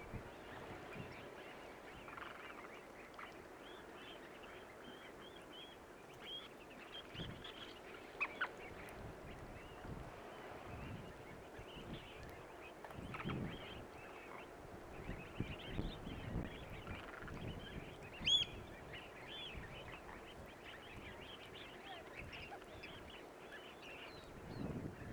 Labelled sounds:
Dunlin (Calidris alpina)